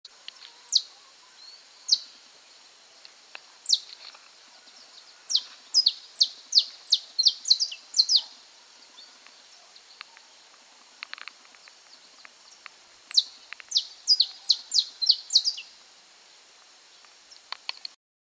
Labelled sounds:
Saffron Finch (Sicalis flaveola)
- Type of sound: song
- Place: Belo Oriente, Minas Gerais, Brazil
- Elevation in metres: 260
- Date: 2014-02-12 11:00